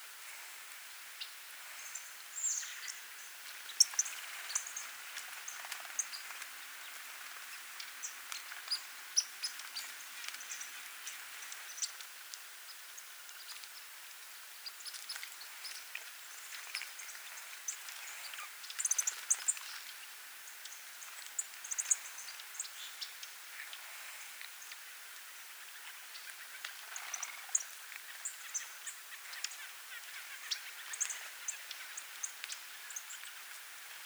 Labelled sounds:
Dark-eyed Junco (Junco hyemalis)